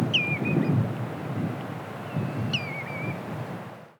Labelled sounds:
Common Redshank (Tringa totanus)
- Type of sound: flight call
- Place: Salinas da Ribeira do Almargem, Tavira, Faro, Portugal
- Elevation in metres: 0
- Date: 2021-09-13 11:04